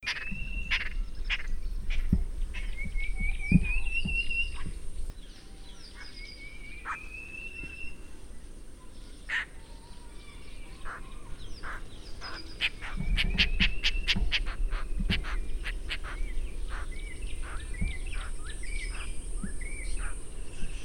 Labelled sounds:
Lilac-breasted Roller (Coracias caudatus)
- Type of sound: call
- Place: Ol pejeta, Chimpanzee Enclosure, Central, Laikipia County, Kenya
- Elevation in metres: 1800
- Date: 2022-11-18 11:00